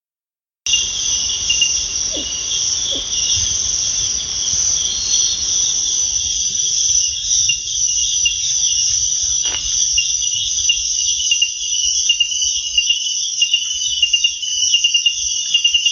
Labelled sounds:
Rufous Fishing Owl (Scotopelia ussheri)
- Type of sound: call
- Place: Bangolo, Dix-Huit Montagnes; SW corner of Mt Peko National Park, Ivory Coast
- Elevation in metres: 280
- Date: 2001-02-24 19:00